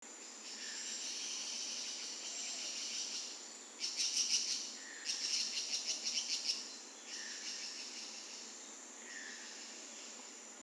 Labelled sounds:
Golden-winged Parakeet (Brotogeris chrysoptera)
- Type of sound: song
- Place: Portel, state of Pará., Brazil
- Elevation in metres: 70
- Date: 2021-09-18 06:00